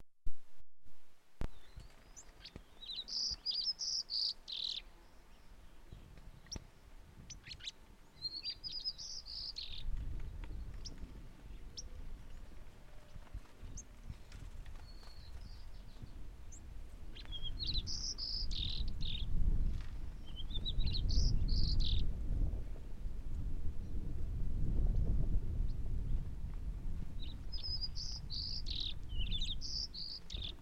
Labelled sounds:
White-crowned Sparrow (Zonotrichia leucophrys)
- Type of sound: call, song
- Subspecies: gambelii
- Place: Peckham Road, Santa Cruz County, California, United States
- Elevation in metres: 90
- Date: 2013-11-03 14:30
- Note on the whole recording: About 20 immature Gambel's White-crowned Sparrows were in the area (no adults present). A few adult and immature Pugetensis White-crowned Sparrows were also nearby. This is probably one of the better general areas for Gambel's White-crowneds in Santa Cruz County, although it is likely that Pugetensis still usually outnumber them. Recorded with a Sennheiser shotgun mic and a Marantz PMD661 Recorder from the UC Santa Cruz Biology Teaching Lab. Recorded as a WAV file, converted to mp3